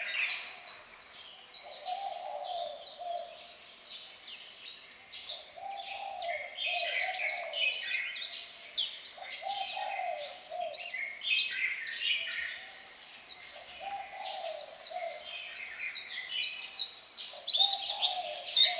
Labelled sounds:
Swinhoe's White-eye (Zosterops simplex)